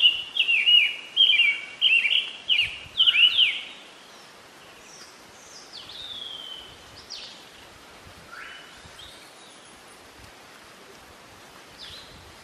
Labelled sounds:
Plumbeous-backed Thrush (Turdus reevei)
- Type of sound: song